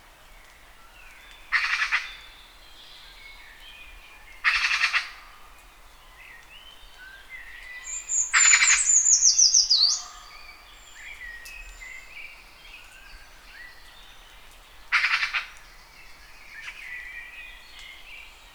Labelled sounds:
Eurasian Treecreeper (Certhia familiaris)